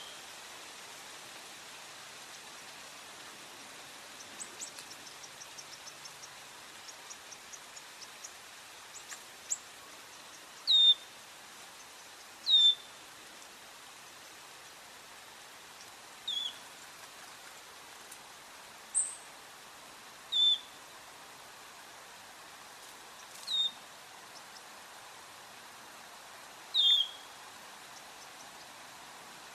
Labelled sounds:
Wood Warbler (Phylloscopus sibilatrix)
- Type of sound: call